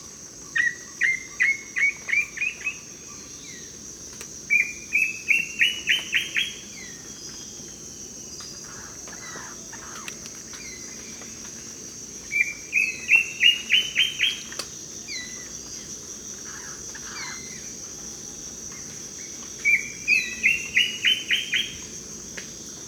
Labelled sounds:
Black Antbird (Cercomacroides serva)
- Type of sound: call, duet, song
- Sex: female, male
- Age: adult
- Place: Linha C-1, Porto Velho-Humaità road, Rondônia, Brazil
- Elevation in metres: 90
- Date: 2023-09-30 07:00